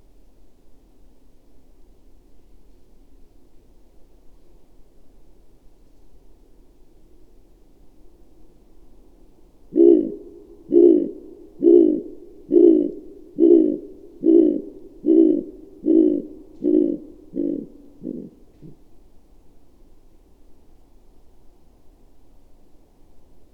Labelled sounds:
Great Grey Owl (Strix nebulosa)
- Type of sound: song